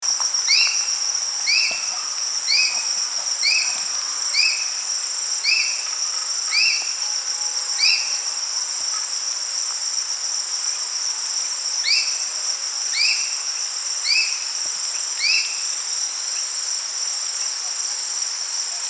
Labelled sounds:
Shikra (Accipiter badius)
- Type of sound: flight call
- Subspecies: polyzonoides
- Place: Dzalamyama - s of lodge nr dambo, Central Region, Malawi
- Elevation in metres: 1200
- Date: 2015-12-12 14:07